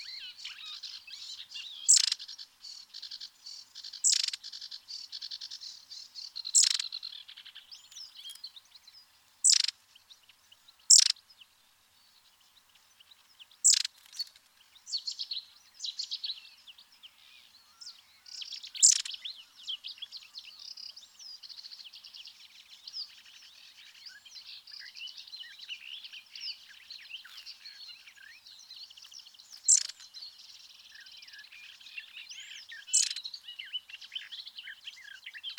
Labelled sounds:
Long-tailed Tit (Aegithalos caudatus)
- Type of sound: song